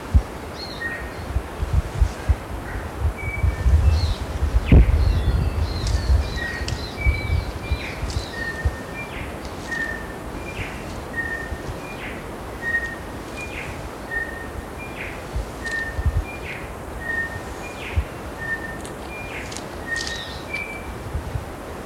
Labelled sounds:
New Zealand Bellbird (Anthornis melanura)
- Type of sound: song
- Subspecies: melanura
- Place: Ulva I., Stewart Island, New Zealand
- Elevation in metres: 20
- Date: 2010-02-16 13:00